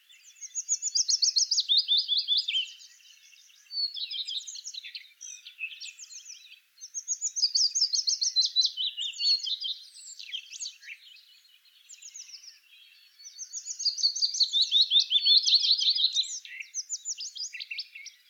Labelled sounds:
Willow Warbler (Phylloscopus trochilus)
- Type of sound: song
- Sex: male
- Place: NSG Lauterberg, Oberfranken, Bayern, Germany
- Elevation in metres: 400
- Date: 2022-04-18 07:30